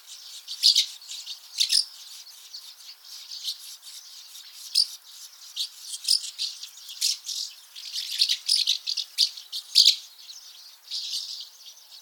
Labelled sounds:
Common House Martin (Delichon urbicum)